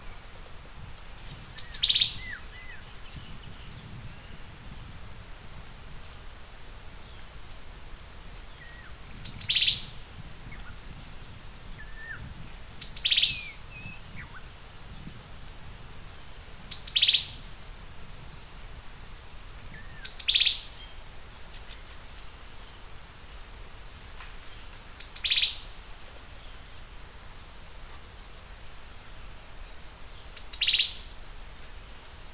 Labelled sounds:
Cabanis's Wren (Cantorchilus modestus)
- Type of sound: song
- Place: Chinkultic, Chiapas, Mexico
- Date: 2003-04-12 12:00
- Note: ID certainty 80%. (Archiv. tape 166 side A track 32 seq. A)